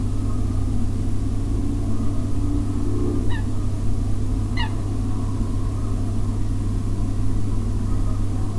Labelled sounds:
Eurasian Coot (Fulica atra)
- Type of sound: nocturnal flight call
- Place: Great Britain (near Filey), North Yorkshire, England, United Kingdom
- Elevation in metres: 40
- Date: 2021-03-17 02:00